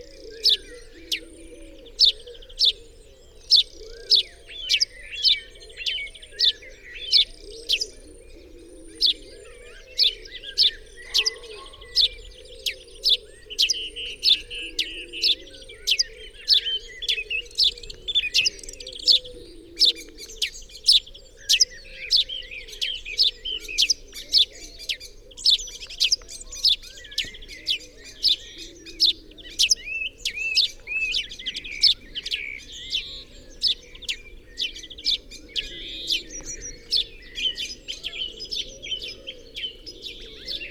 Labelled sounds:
Eurasian Tree Sparrow (Passer montanus)